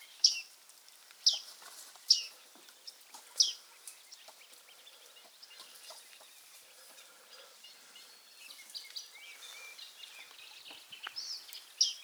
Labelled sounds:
Bearded Reedling (Panurus biarmicus)
- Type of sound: call
- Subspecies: russicus
- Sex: male
- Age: adult
- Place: Sultan Marshes, Kayseri, Turkey
- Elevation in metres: 1100
- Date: 2023-05-08 09:00